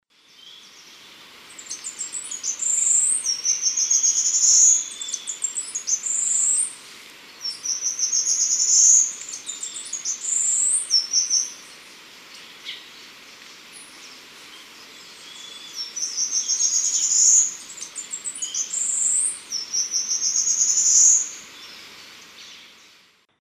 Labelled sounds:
Choco Warbler (Myiothlypis chlorophrys)
- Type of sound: duet
- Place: Santo Domingo: 'Tinalandia', Ecuador
- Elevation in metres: 850